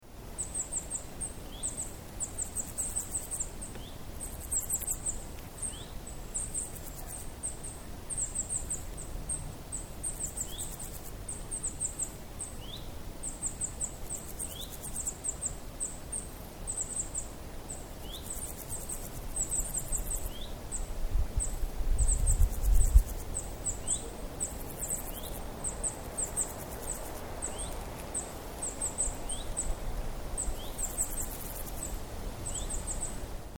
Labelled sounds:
Goldcrest (Regulus regulus)
- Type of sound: call
- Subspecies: regulus
- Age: juvenile
- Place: Col de Cuvery, Châtillon-en-Michaille, Ain, France
- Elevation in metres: 1200
- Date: 2012-07-29 12:00
- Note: Distress or begging call by a recently fledged juvenile, still incapable of flying